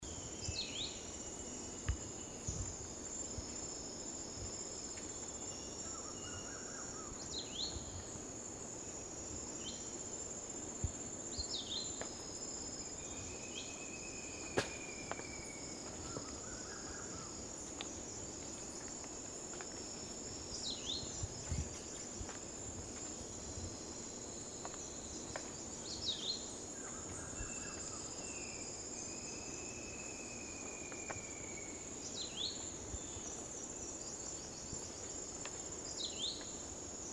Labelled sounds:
Lesser Greenlet (Pachysylvia decurtata)
- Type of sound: song
- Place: 20km NNE Pedro Vicente Maldonado, Imbabura, Ecuador
- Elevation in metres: 500
- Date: 1997-07-14 08:00